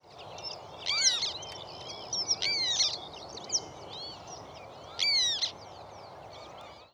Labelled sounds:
Black Tern (Chlidonias niger)
- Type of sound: flight call
- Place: Herculesdammarna, Kristianstad Skåne län, Sweden
- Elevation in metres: 0
- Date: 2019-05-28 06:30